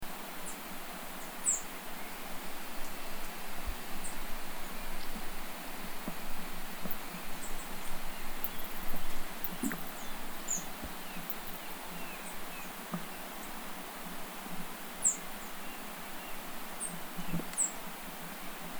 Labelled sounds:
Brassy-breasted Tanager (Tangara desmaresti)
- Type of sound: call
- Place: Serra do Lopo, Extrema, Minas Gerais State, Brazil
- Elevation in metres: 1600
- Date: 2013-03-30 06:30
- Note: FNJV 30252